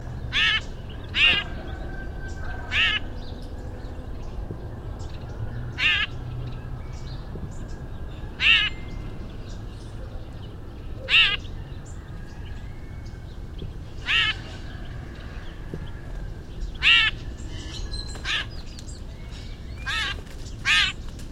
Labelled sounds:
Black-vented Oriole (Icterus wagleri)
- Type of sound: call
- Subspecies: wagleri
- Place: San Pablo Etla, Oaxaca, Mexico
- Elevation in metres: 1700
- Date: 2016-11-04 08:30
- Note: Wildtronics mono Amplified DR05 seen